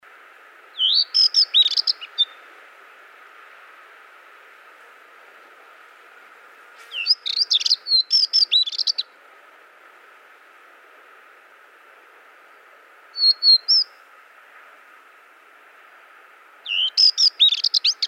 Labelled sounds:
Spectacled Warbler (Curruca conspicillata)
- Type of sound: song
- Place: Castellfollit del Boix, Spain
- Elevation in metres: 500
- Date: 2012-05-22 12:00